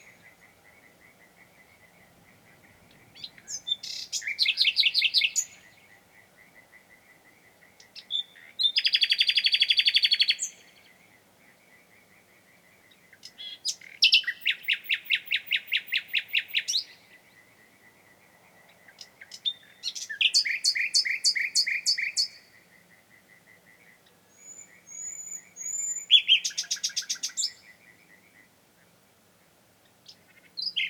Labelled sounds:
Common Nightingale (Luscinia megarhynchos)
- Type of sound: song